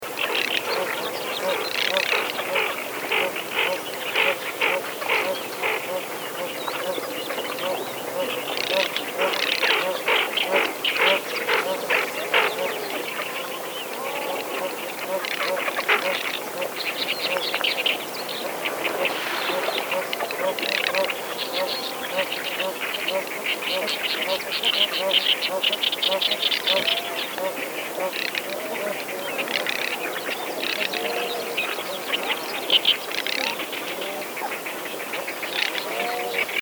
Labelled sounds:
Garganey (Spatula querquedula)
- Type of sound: call
- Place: Elsen Tasarkhai wetland, Tariat, Arkhangai, Mongolia
- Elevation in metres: 2100
- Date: 2017-06-02 18:30